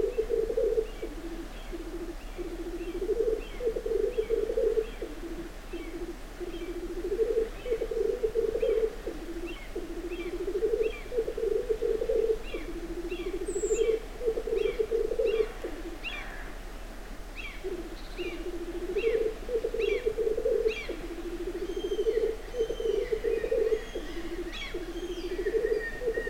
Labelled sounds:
Black Grouse (Lyrurus tetrix)